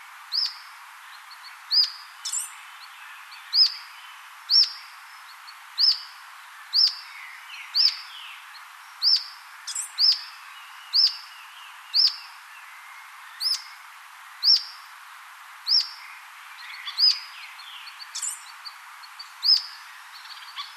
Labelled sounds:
Rough-legged Tyrannulet (Phyllomyias burmeisteri)
- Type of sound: call
- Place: Caraca Monastery, Minas Gerais, Brazil
- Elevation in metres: 1300
- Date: 2016-09-22 07:00